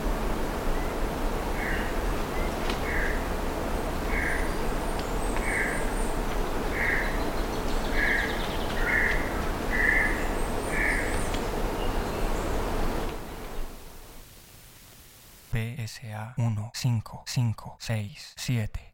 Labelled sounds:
Tawny-breasted Tinamou (Nothocercus julius)
- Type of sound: call